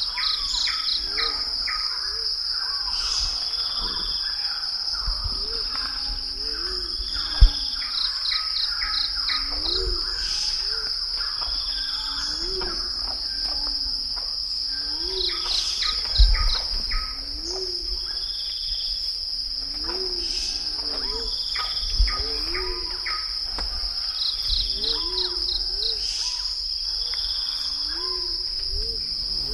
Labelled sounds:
Sumba Green Pigeon (Treron teysmannii)